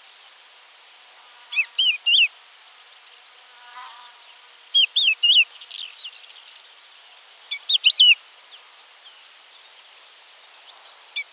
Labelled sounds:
Thekla's Lark (Galerida theklae)